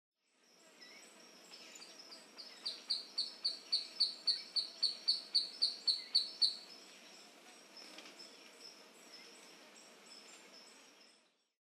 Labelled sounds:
Plain-winged Woodcreeper (Dendrocincla turdina)
- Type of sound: song
- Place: Bertioga, Bertioga, São Paulo, Brazil
- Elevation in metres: 10
- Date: 2015-02-07 13:56